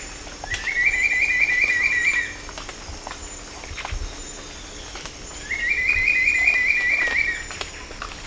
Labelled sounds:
Bright-rumped Attila (Attila spadiceus)
- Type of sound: song
- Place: Noel Kempff Mercado National Park, Lago Caiman, Bolivia
- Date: 2002-12-10 05:53
- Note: Perch height 25 m. Distance to mike: 25 m. two bursts of secondary vocalisation. Habitat: Evergreen lowland forest, Terra firme forest. Ref: NKM14B195